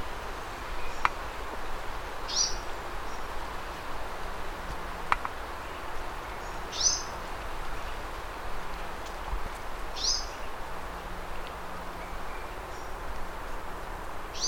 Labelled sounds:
Bewick's Wren (Thryomanes bewickii)
- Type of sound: call